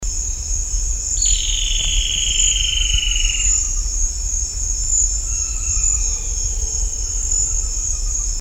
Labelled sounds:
Streak-headed Woodcreeper (Lepidocolaptes souleyetii)
- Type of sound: song
- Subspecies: esmeraldae
- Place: Manabí: Reserva Lalo Loor, stream, Ecuador
- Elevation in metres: 75
- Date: 2023-10-23 18:20